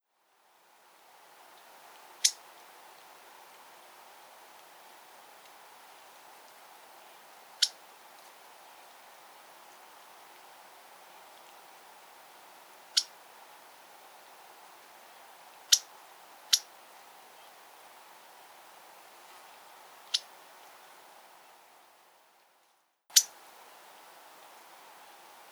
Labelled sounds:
Savi's Warbler (Locustella luscinioides)
- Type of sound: call
- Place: Häädemeeste Parish, Pärnu County, Estonia
- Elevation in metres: 0
- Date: 2021-07-25 06:30